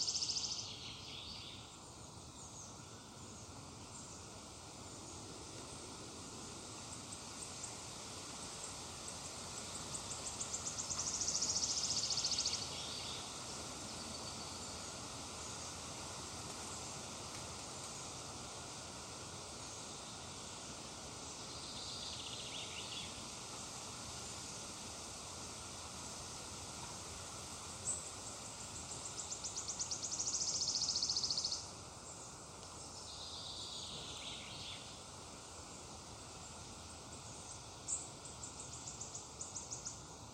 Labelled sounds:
Wood Warbler (Phylloscopus sibilatrix)
- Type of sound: song